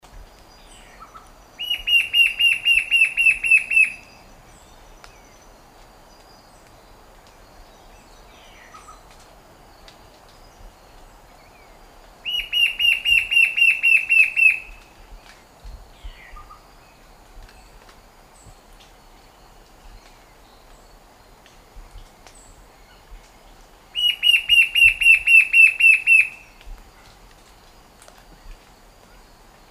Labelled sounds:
Fringe-backed Fire-eye (Pyriglena atra)
- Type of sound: song
- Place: Horto Marcanair, Jandaíra, Bahia, Brazil
- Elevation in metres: 100
- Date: 2009-04-22 7:00